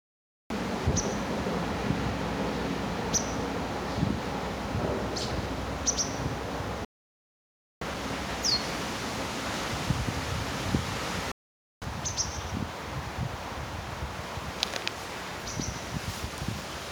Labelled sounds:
White Wagtail (Motacilla alba)
- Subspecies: leucopsis
- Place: Taiwan (near Jiji), Nantou County, Taiwan Province, Taiwan
- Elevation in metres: 260
- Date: 2020-01-14 07:15